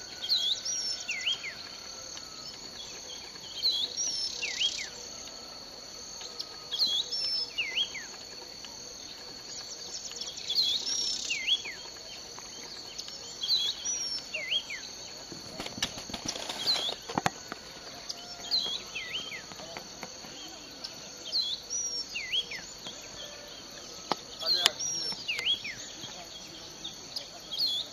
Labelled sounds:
Brown-backed Scrub Robin (Cercotrichas hartlaubi)
- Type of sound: song